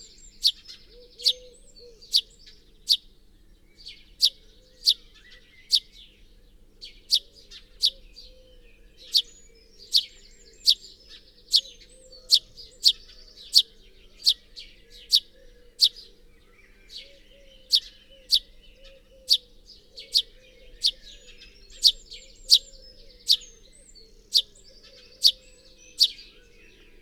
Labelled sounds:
Eurasian Tree Sparrow (Passer montanus)
- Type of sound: call